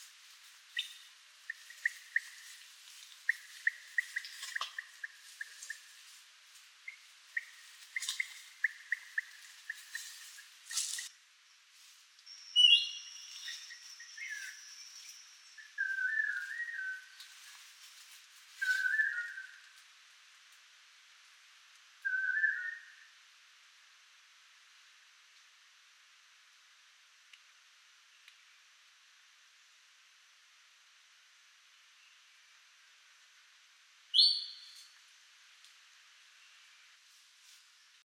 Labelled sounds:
Long-tailed Manakin (Chiroxiphia linearis)
- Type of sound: call